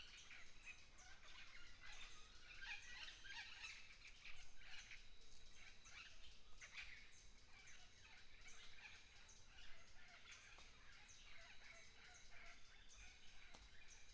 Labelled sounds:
Scaly-naped Amazon (Amazona mercenarius)
- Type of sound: call